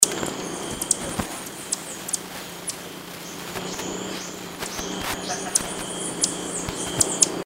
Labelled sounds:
Green-breasted Mango (Anthracothorax prevostii)
- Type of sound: call
- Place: Rancho Naturalista, Costa Rica
- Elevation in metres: 950
- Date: 2014-01-10 07:00